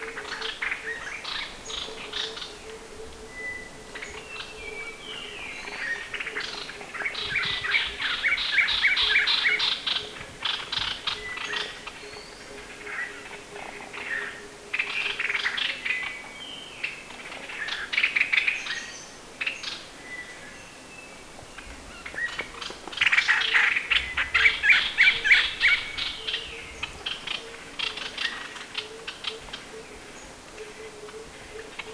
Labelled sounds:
Placid Greenbul (Phyllastrephus placidus)